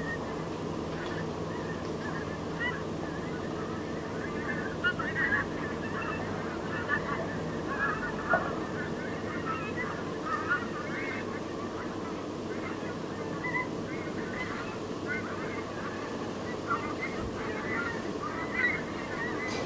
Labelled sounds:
Pink-footed Goose (Anser brachyrhynchus)